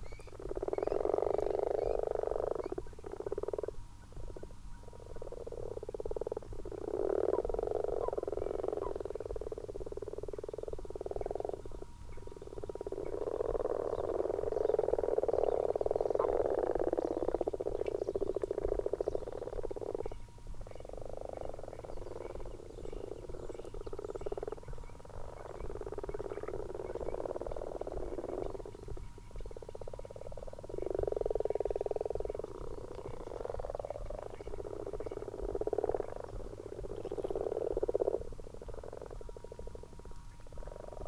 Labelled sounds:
Common Frog (Rana temporaria)
- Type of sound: advertisement call